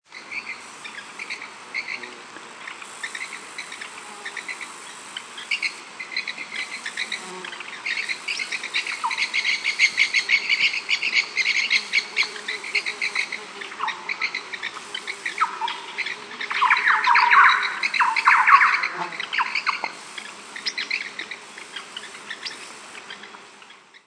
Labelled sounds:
Black-capped Parakeet (Pyrrhura rupicola)
- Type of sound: call
- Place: Reserva Extrativista Alto Juruá. Foz do Tejo, Brazil
- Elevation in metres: 220
- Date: 1999-09-29 11:43